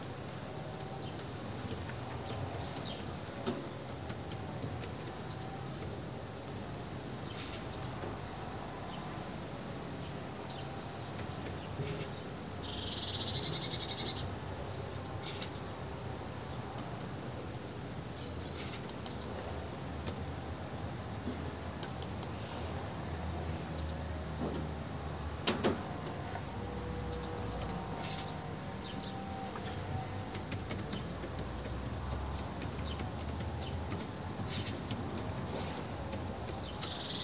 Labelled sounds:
Eurasian Blue Tit (Cyanistes caeruleus)
- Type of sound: call